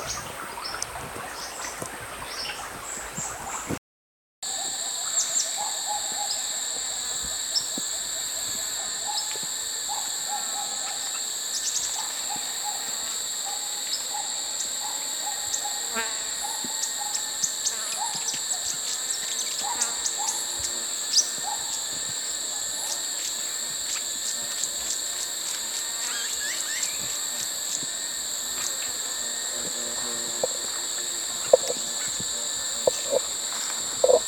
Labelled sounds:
Purple-throated Sunbird (Leptocoma sperata)
- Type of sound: call